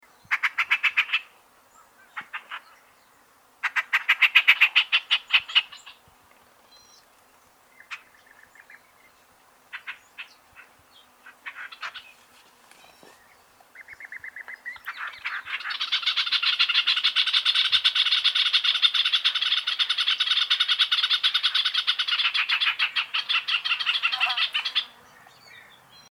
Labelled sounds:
Northern Brownbul (Phyllastrephus strepitans)
- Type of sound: call
- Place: Buduluk, Oromia, Ethiopia
- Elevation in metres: 1500
- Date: 2015-12-21